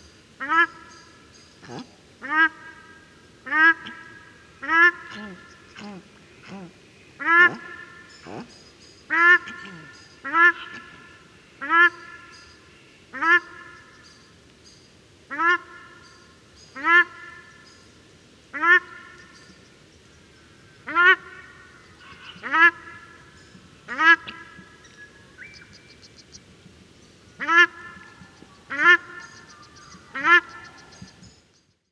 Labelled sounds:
Australian Shelduck (Tadorna tadornoides)
- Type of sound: call